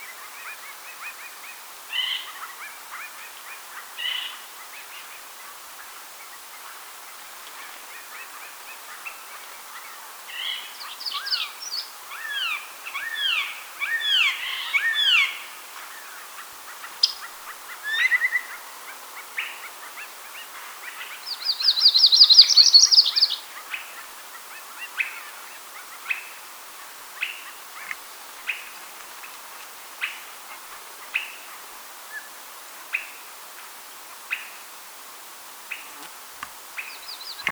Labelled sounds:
Canada Jay (Perisoreus canadensis)
- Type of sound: call